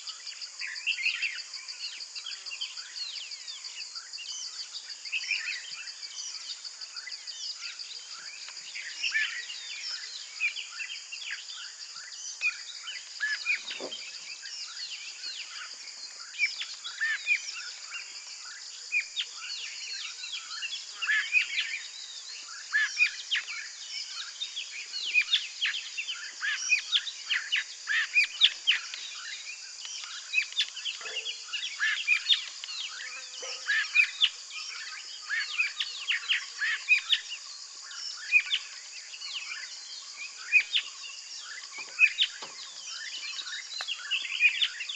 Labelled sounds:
Rufous-necked Laughingthrush (Pterorhinus ruficollis)
- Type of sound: song
- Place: Manas National Park, Assam, India
- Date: 2018-04-09 18:00